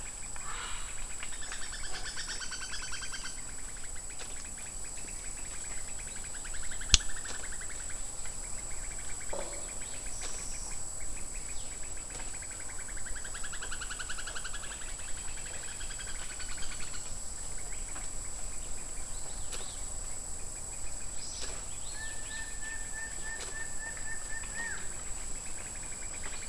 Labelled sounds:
Rufous-tailed Foliage-gleaner (Anabacerthia ruficaudata)
- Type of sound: song
- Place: Manu Wildlife Centre, Madre de Dios, Peru
- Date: 2006-08-05 10:45
- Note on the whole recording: Habitat: Terra Firme. Weather: Clear, humid. Perch height: 4m. Distance to observer: 10m. Id-ed by: Voice+Sight. Sex of main vocalizer: ?. Number vocalizing: 1